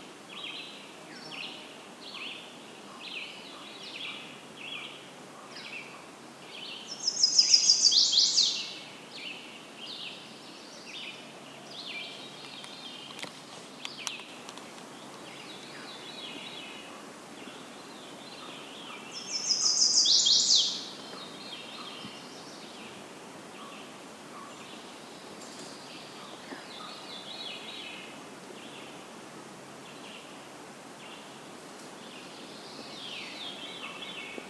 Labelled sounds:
Chestnut-sided Warbler (Setophaga pensylvanica)
- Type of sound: song